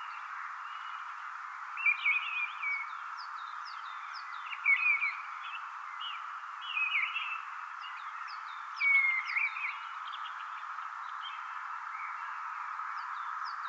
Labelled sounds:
Mistle Thrush (Turdus viscivorus)